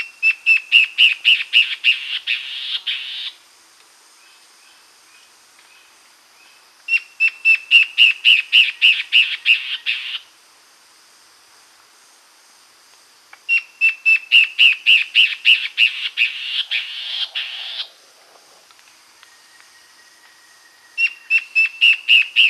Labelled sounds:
Yellow-breasted Warbling Antbird (Hypocnemis subflava)